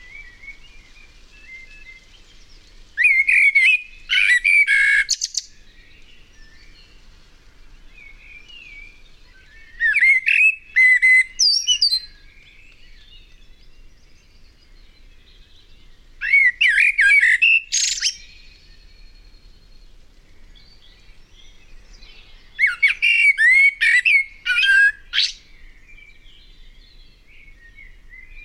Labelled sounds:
Common Blackbird (Turdus merula)
- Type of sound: song